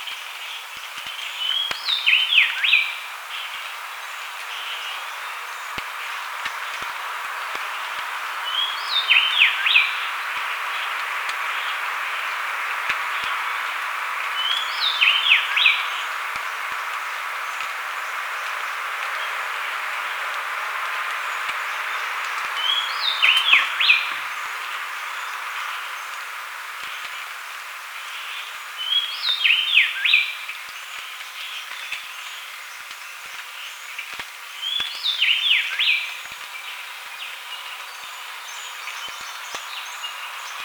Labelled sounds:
Spot-breasted Wren (Pheugopedius maculipectus)
- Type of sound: song